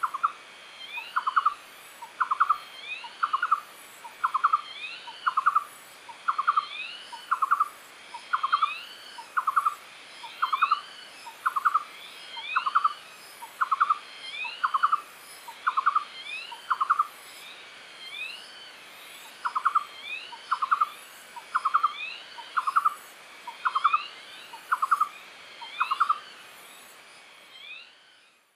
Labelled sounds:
Moustached Barbet (Psilopogon incognitus)
- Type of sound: song